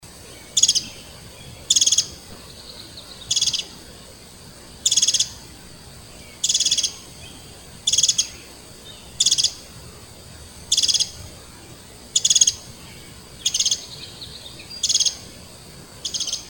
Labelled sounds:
Pacific Wren (Troglodytes pacificus)
- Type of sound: alarm call
- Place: Camano Island, Island County, Washington, United States
- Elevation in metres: 110
- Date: 2018-05-21 18:00
- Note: while walking on the back end of the Perimeter Trail and beginning my descent back to the parking lot, I heard this alarm call. The binoculars assured me it was an adult Pacific Wren. The calls went on for a good 2 minutes